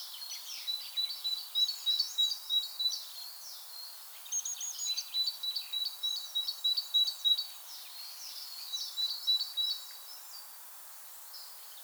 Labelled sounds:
Great Tit (Parus major)